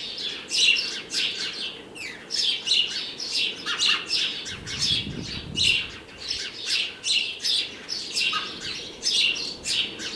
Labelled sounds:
House Sparrow (Passer domesticus)
- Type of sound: call